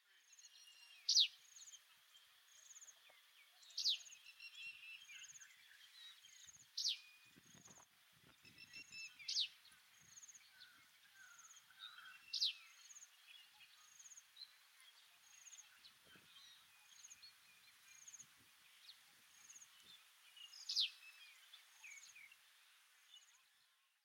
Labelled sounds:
Plain-backed Sparrow (Passer flaveolus)
- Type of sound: call
- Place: Bang Phra reservoir, Chon Buri, Thailand
- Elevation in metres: 30
- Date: 2016-05-22 15:00
- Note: Single female or young calling from top of a tree. Same as XC319068